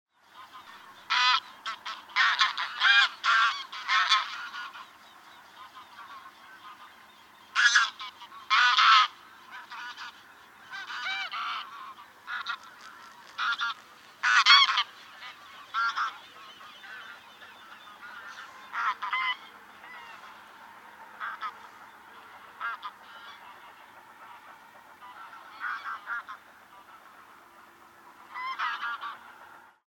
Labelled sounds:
Greylag Goose (Anser anser)
- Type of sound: call, flight call
- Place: Uitkerkse polders, West-Vlaanderen, Belgium
- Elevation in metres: 0
- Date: 2020-09-10 08:00
- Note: Calls of several groups in flight